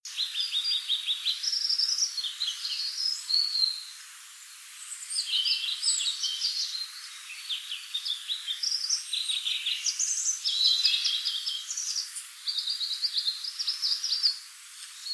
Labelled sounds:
Pallas's Leaf Warbler (Phylloscopus proregulus)
- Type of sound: song
- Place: Hilversum, Westerheide, Netherlands
- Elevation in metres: 20
- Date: 2012-03-28 13:45